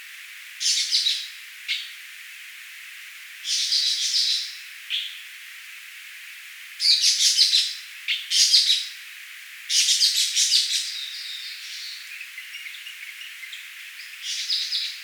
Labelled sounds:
Common Square-tailed Drongo (Dicrurus ludwigii)
- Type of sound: call